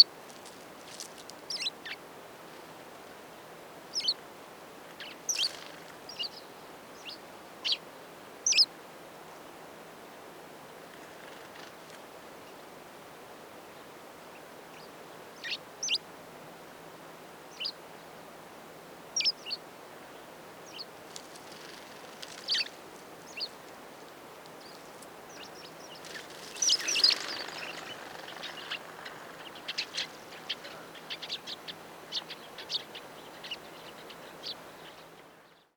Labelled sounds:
Eurasian Tree Sparrow (Passer montanus)
- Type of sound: call